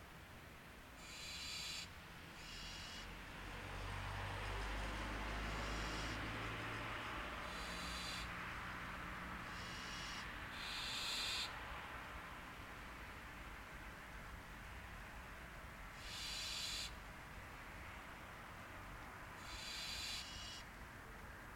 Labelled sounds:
Western Barn Owl (Tyto alba)